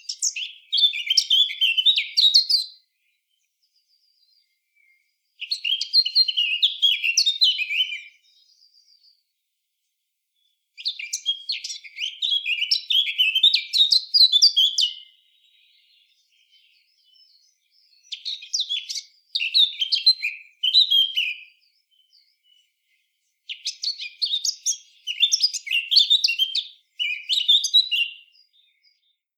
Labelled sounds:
Eurasian Blackcap (Sylvia atricapilla)